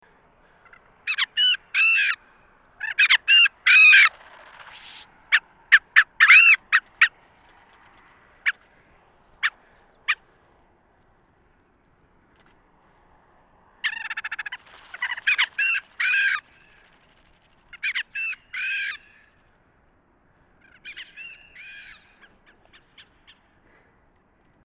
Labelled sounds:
White-tailed Ptarmigan (Lagopus leucura)
- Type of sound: call, display, song
- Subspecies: altipetens
- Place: Trail Ridge Road, Larimer Co., Colorado, United States
- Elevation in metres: 3700
- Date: 2013-07-07 07:00
- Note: flight scream and calls from the male of a pair of birds. Note especially the hissy whooshing sound at 0:04.6, which was audible only from extremely close range and even then only a few times